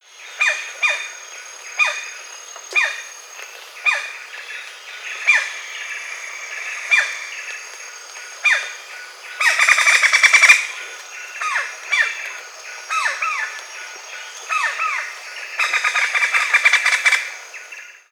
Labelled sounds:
White-bellied Woodpecker (Dryocopus javensis)
- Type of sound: call
- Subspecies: javensis
- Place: Besitang, Kabupaten Langkat, Sumatera Utara, Indonesia
- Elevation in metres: 40
- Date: 2017-04-29 06:59
- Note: A group of 4 individuals. Recording equipment: Marantz PMD-661 mkIII / Sennheiser ME 67 Recording modified with Audacity 2.2.0: - high pass filter (400 Hz / rolloff 48 dB) - fade in /fade out